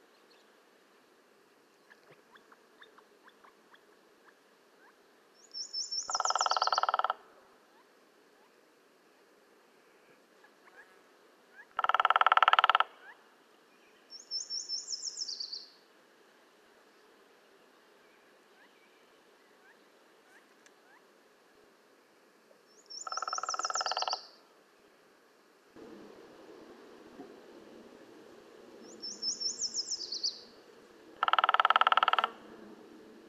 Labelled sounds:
Nuttall's Woodpecker (Dryobates nuttallii)